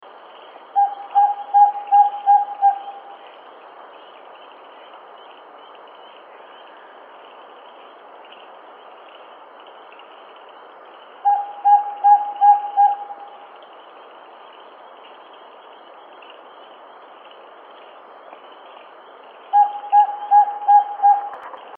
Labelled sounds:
Rainforest Scops Owl (Otus rutilus)
- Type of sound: call
- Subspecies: rutilus
- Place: Toamasina Province; Andasibe-Mantadia National Park, Mantadia, Madagascar
- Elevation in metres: 936
- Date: 2010-11-17 18:47